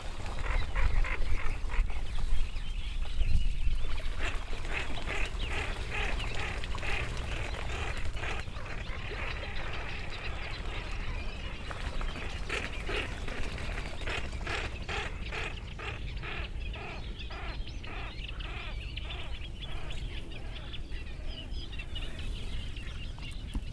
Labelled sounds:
Common Pochard (Aythya ferina)
- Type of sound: call
- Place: Jakubovské rybníky, Slovakia
- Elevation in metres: 146
- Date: 2012-05-12 6:04
- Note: take off